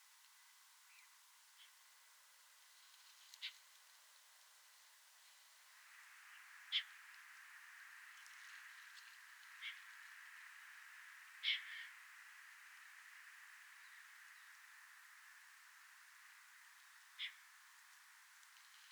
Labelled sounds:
Short-eared Owl (Asio flammeus)